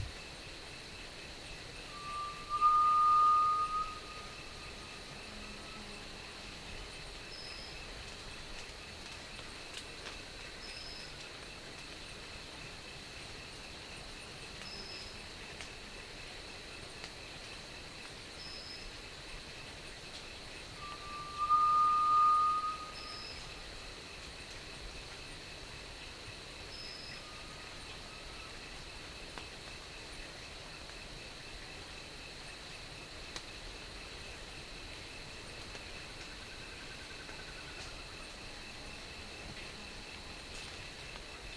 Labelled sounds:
Cinereous Tinamou (Crypturellus cinereus)
- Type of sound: song
- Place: PNN Chiribiquete, Solano, Caquetá, Colombia
- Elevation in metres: 350
- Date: 2000-01-04